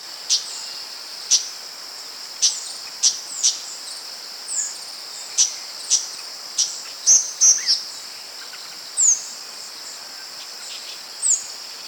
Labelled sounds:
Whiskered Flowerpecker (Dicaeum proprium)
- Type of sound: call
- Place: Davao City, Davao del Sur, Davao Region, Philippines
- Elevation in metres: 1100
- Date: 1985-03-21 06:40